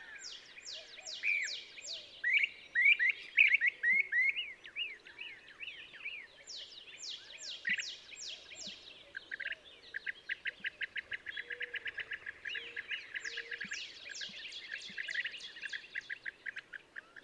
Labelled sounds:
Brown-crested Flycatcher (Myiarchus tyrannulus)
- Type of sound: call